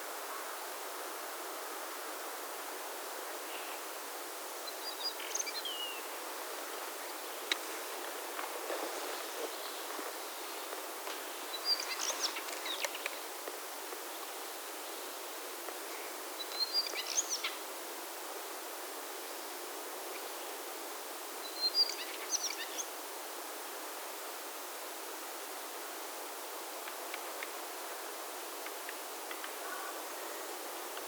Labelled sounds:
Daurian Redstart (Phoenicurus auroreus)
- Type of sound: song